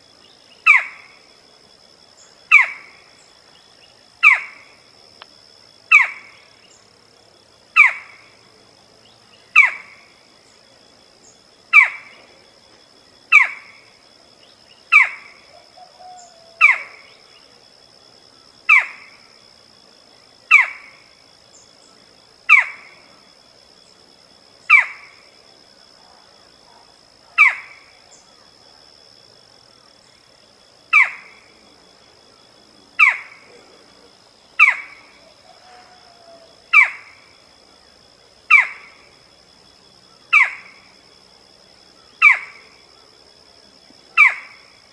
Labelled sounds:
Barred Forest Falcon (Micrastur ruficollis)